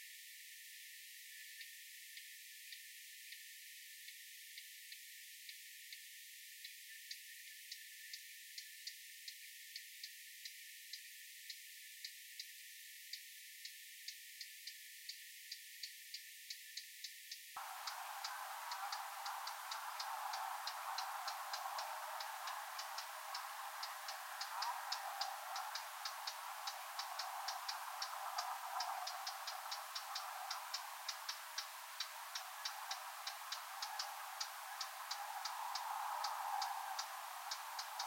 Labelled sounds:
Eurasian Blackcap (Sylvia atricapilla)
- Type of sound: alarm call